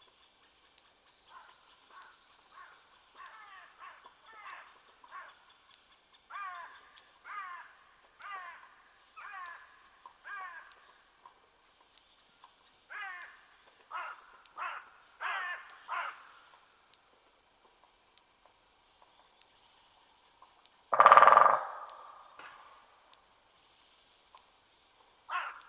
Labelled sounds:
Great Spotted Woodpecker (Dendrocopos major)